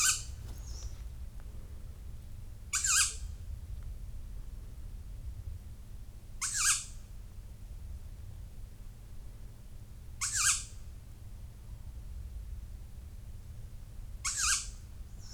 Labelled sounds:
Tawny Owl (Strix aluco)
- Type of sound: call
- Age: juvenile
- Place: Ryedale District (near Helperthorpe), North Yorkshire, England, United Kingdom
- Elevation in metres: 80
- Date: 2012-07-19 23:04